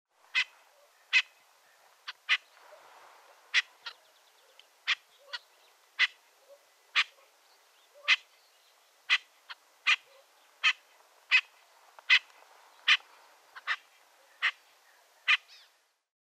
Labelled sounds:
Chestnut-naped Spurfowl (Pternistis castaneicollis)
- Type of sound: call
- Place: Sanetti Plateau, Bale mountains, Ethiopia
- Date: 2015-12-10 8:00